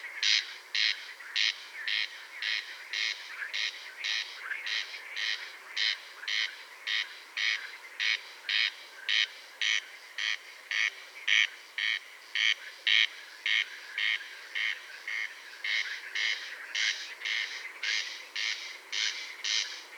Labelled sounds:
Corn Crake (Crex crex)
- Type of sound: song
- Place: Tiercé, Maine-et-Loire, Pays de la Loire, France
- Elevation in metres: 20
- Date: 2019-05-25 02:00